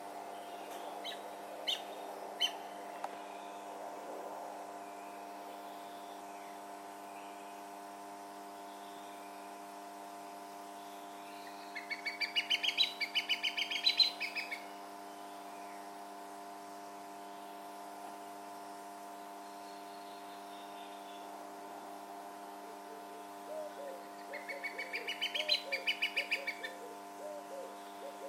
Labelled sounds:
Crowned Hornbill (Lophoceros alboterminatus)
- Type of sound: flight call
- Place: Grahamstown, Western District, Eastern Cape, South Africa
- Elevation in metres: 420
- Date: 2018-08-22 16:00
- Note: A single bird seen and heard calling in flight near a river in late winter